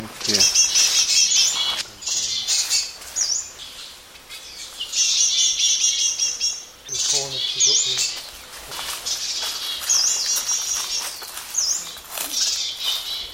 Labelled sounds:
White-bellied Erpornis (Erpornis zantholeuca)
- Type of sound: call
- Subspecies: tyrannulus
- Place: Nam Kading, Laos
- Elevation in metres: 500
- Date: 2015-02-02 10:00